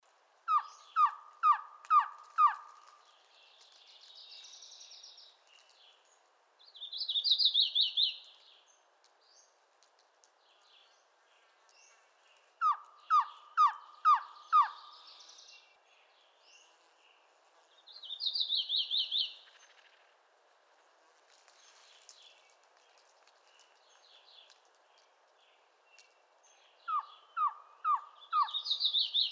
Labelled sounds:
Mountain Trogon (Trogon mexicanus)
- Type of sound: call, song
- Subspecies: clarus
- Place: Mesa El Campanero, Yécora, Sonora, Mexico
- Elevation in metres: 2100
- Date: 2018-05-16 09:32
- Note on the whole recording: pair singing from 8-12 m up in oaks and pines, male loud and close, female farther away and perhaps softer, female came and joined, then long silence until a few soft interaction calls near the end (really quiet calls--the birds were close) after 4:03 and 4:14 and widely spaced to the end; same birds as in XC450755, different from those recorded a couple of hours earlier